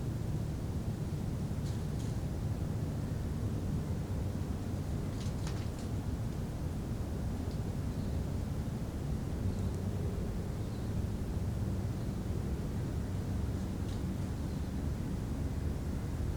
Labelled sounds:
Silvereye (Zosterops lateralis)
- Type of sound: nocturnal flight call